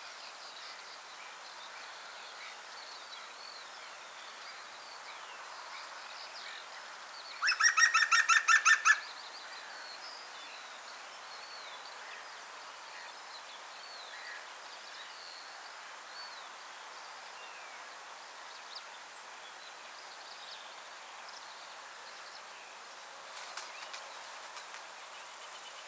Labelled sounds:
European Green Woodpecker (Picus viridis)
- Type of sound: song